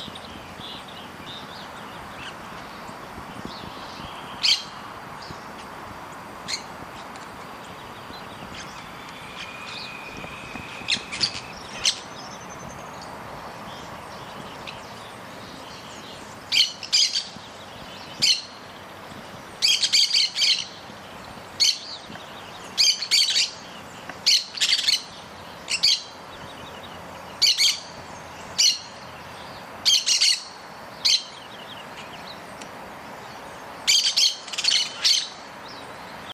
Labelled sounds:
Yellow-chevroned Parakeet (Brotogeris chiriri)
- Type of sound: song